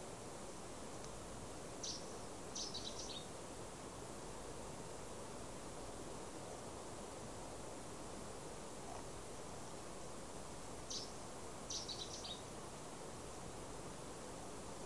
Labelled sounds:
Cetti's Warbler (Cettia cetti)
- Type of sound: song